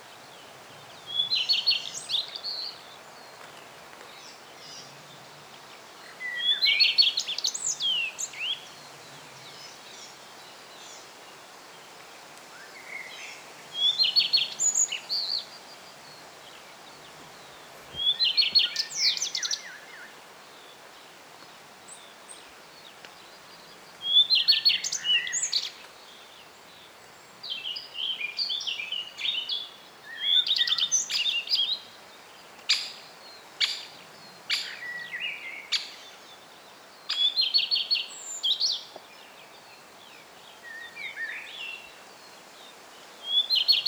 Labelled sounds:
Common Redstart (Phoenicurus phoenicurus)
- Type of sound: song